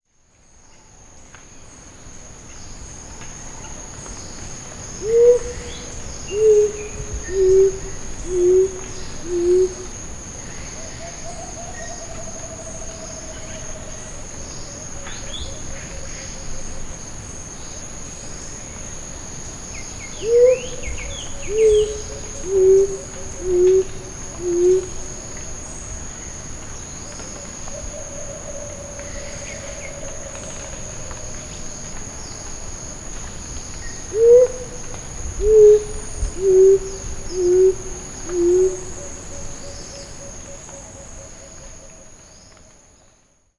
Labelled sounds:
Black-faced Coucal (Centropus melanops)
- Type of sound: song
- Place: PICOP, Philippines
- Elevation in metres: 150